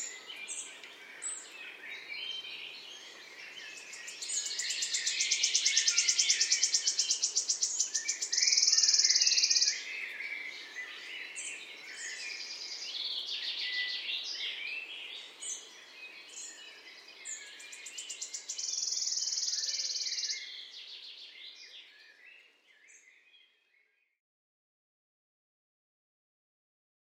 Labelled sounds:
Wood Warbler (Phylloscopus sibilatrix)
- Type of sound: song